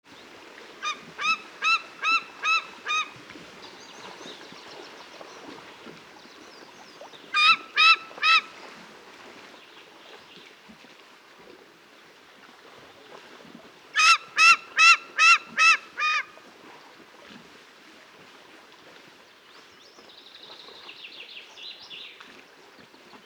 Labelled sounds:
White-tailed Eagle (Haliaeetus albicilla)
- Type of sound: begging call, wing exercises
- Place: Västra Götaland, Sweden
- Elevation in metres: 80
- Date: 2014-06-25 00:00